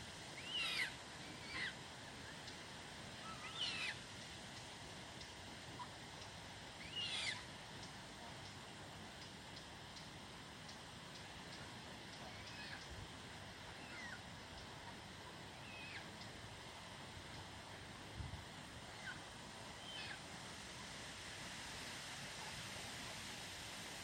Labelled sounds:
Eurasian Coot (Fulica atra)